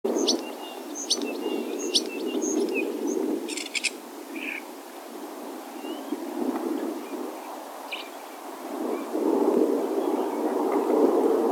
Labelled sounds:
Common Starling (Sturnus vulgaris)
- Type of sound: call, song
- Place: Augsburg, Siebenbrunn, wagu.wis, Germany
- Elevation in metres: 500
- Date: 2017-04-23 16:00